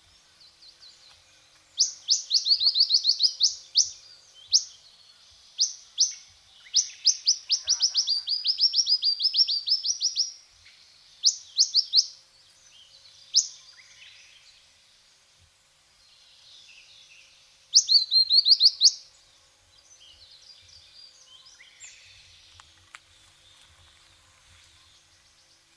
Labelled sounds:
Chinese Leaf Warbler (Phylloscopus yunnanensis)
- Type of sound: call